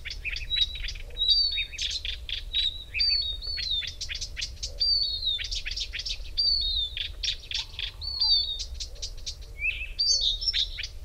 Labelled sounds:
Blyth's Reed Warbler (Acrocephalus dumetorum)